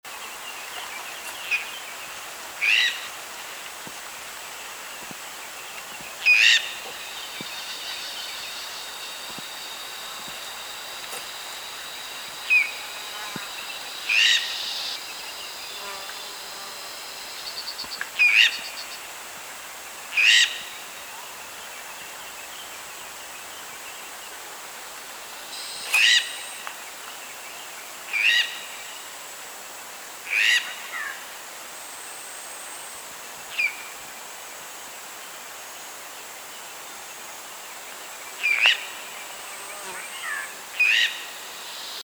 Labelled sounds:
Blue-throated Roller (Eurystomus gularis)
- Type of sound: call
- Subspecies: gularis
- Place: Ankasa NR, Ghana
- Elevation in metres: 100
- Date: 2016-04-09